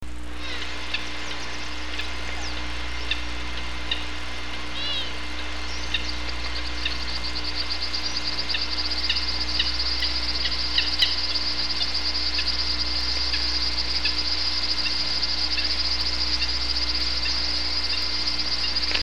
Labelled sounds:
Purple Gallinule (Porphyrio martinica)
- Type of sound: alarm call
- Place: Parque Dois Irmãos, Recife, Pernambuco, Brazil
- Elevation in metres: 0
- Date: 2003-11-04 14:05
- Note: Against Caiman latirostris